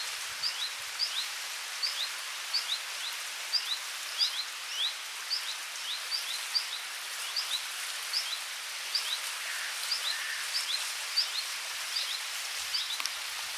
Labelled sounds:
Common Chiffchaff (Phylloscopus collybita)